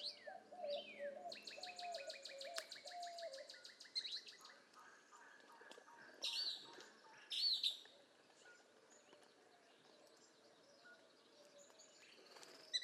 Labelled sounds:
Thick-billed Kingbird (Tyrannus crassirostris)
- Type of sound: call